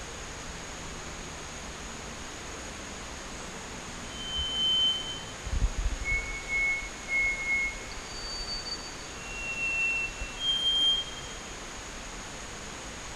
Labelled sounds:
Rufous-throated Solitaire (Myadestes genibarbis)
- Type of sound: song